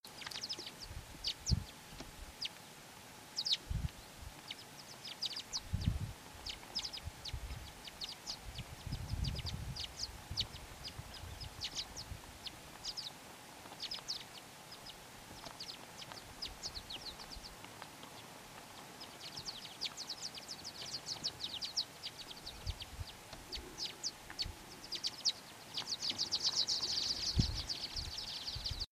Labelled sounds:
Drakensberg Siskin (Crithagra symonsi)
- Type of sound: call
- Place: Barkly East (near Rhodes), Drakensberg District, Eastern Cape, South Africa
- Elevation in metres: 1800
- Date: 2014-05-08 02:30
- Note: A flock of these birds sitting and calling in a low bush on a mountainside